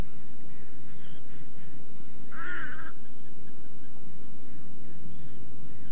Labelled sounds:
Little Egret (Egretta garzetta)
- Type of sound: nocturnal flight call
- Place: Carne, Wexford, County Wexford, Ireland
- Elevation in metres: 0
- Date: 2022-07-28 05:00